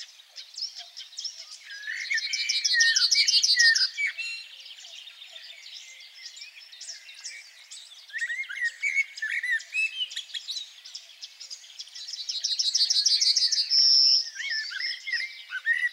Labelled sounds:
Yellowhammer (Emberiza citrinella)
- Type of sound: song